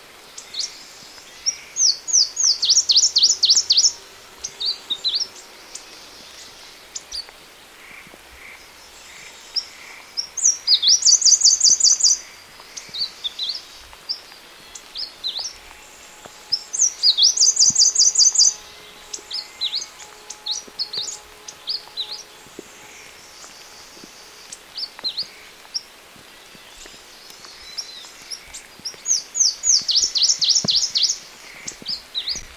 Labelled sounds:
Claudia's Leaf Warbler (Phylloscopus claudiae)
- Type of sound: song